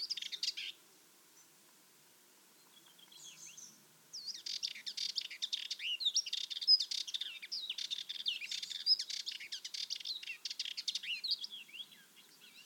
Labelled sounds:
Sardinian Warbler (Curruca melanocephala)
- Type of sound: song